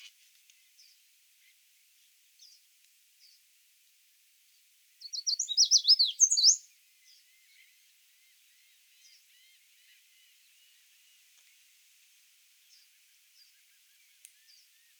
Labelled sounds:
Mangrove Warbler (Setophaga petechia)
- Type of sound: song
- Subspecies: rhizophorae
- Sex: male
- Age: adult
- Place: Salina, Sinaloa, Mexico
- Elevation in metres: 0
- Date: 2020-06-29 06:30
- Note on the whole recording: Mic. parabólico MA1Len 13" en Tascam DR40-X